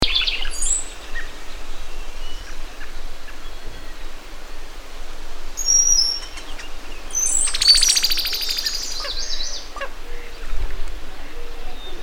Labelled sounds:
Brown-headed Cowbird (Molothrus ater)
- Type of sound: km south of Fishing Lake, SK call, song
- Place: Canada
- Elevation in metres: 3
- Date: 2013-06-16 18:31